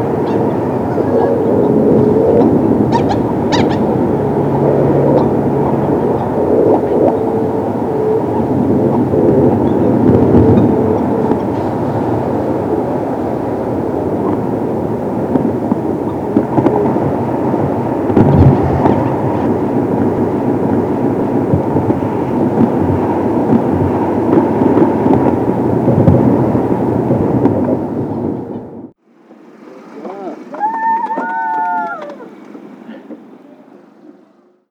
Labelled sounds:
Hawaiian Petrel (Pterodroma sandwichensis)